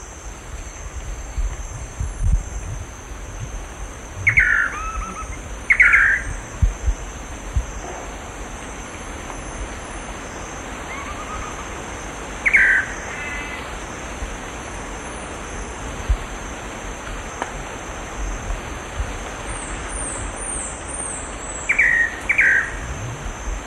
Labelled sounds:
Blue-backed Manakin (Chiroxiphia pareola)
- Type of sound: song